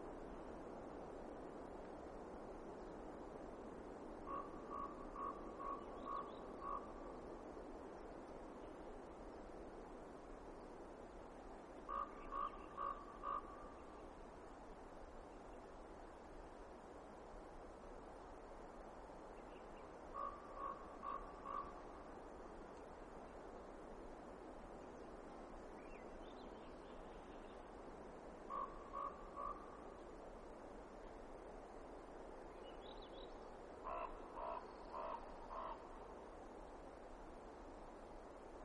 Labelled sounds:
Northern Raven (Corvus corax)
- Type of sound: call